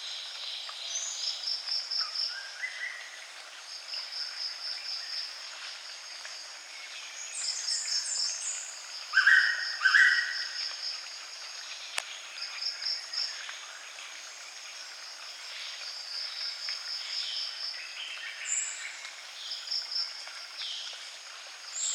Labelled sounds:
Blue-winged Pitta (Pitta moluccensis)
- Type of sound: song